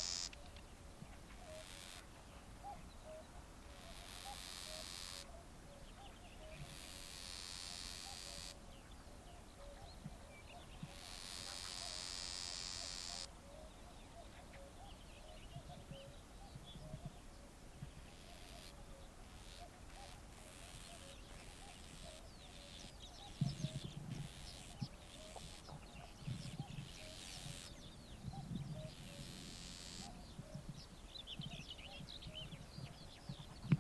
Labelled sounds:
Chinese Bush Warbler (Locustella tacsanowskia)
- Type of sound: song